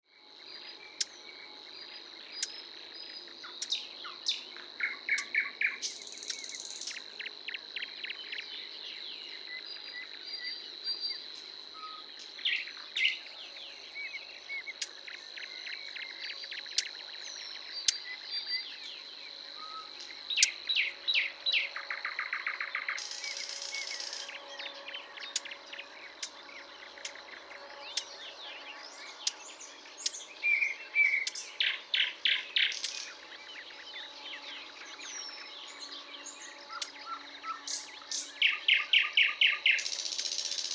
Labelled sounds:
Lesser Whitethroat (Curruca curruca)
- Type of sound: call
- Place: Biebrza National Park, Poland
- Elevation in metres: 110
- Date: 2016-05-12 05:39